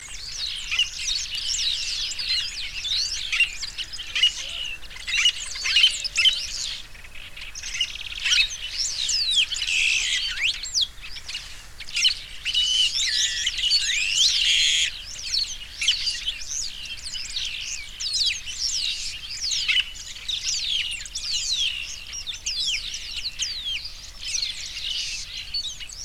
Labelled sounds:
Yellow-rumped Marshbird (Pseudoleistes guirahuro)
- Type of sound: call, song
- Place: Aparados da Serra, Rio Grande do Sul, Brazil
- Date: 2005-08-04 06:30
- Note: ID certainty 100%. (Archiv. tape 380 side A track 4 seq. A)